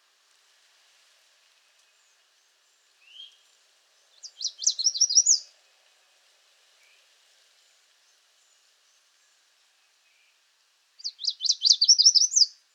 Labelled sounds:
American Yellow Warbler (Setophaga aestiva)
- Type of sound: song